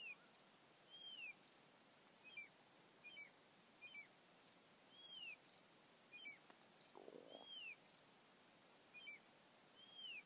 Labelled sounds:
Blyth's Reed Warbler (Acrocephalus dumetorum)
- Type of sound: song